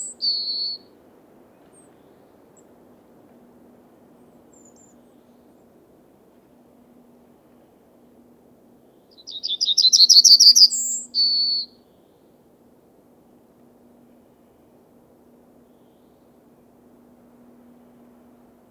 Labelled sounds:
Yellowhammer (Emberiza citrinella)
- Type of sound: song